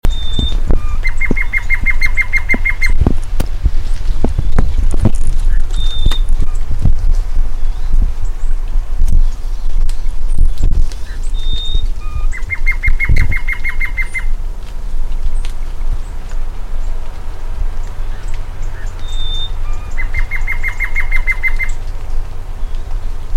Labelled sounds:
Peruvian Wren (Cinnycerthia peruana)
- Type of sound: song
- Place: Carpish Tunnel, near Huanuco, Peru
- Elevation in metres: 2700
- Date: 2006-09-25 8:00